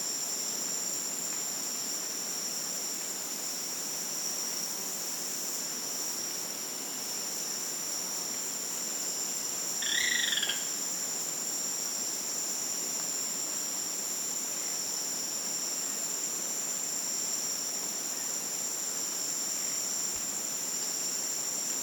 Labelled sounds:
White-eyed Tody-Tyrant (Hemitriccus zosterops)
- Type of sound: song